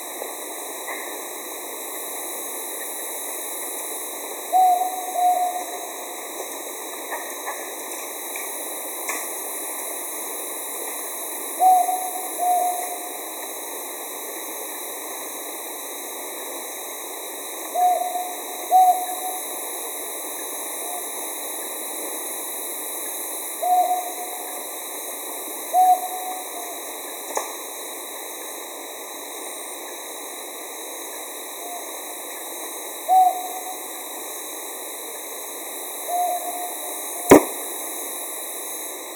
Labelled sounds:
Pemba Scops Owl (Otus pembaensis)
- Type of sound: song